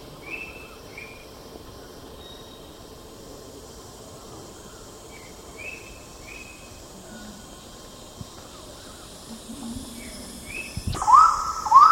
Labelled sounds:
Pale-billed Sicklebill (Drepanornis bruijnii)
- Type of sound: song